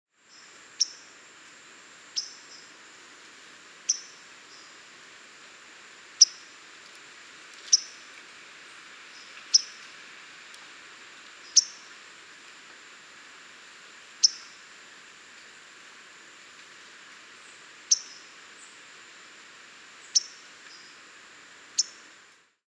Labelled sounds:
Northern Waterthrush (Parkesia noveboracensis)